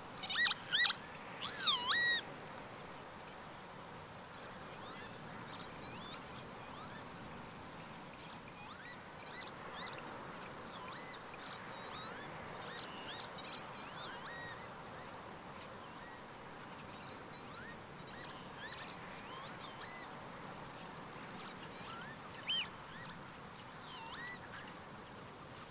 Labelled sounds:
Northern Lapwing (Vanellus vanellus)
- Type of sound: nocturnal flight call